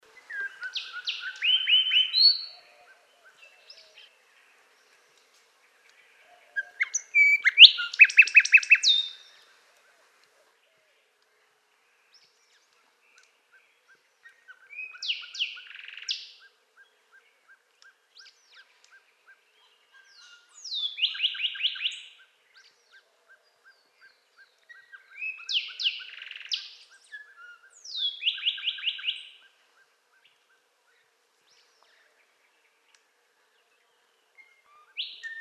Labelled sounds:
Sinaloa Wren (Thryophilus sinaloa)
- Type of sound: song
- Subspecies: cinereus
- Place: Cañón Cieneguilla, Alamos, Sonora, MX, Mexico
- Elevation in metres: 400
- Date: 2018-05-14 05:39